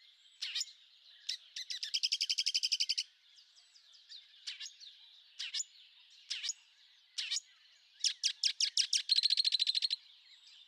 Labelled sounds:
White-throated Towhee (Melozone albicollis)
- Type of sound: song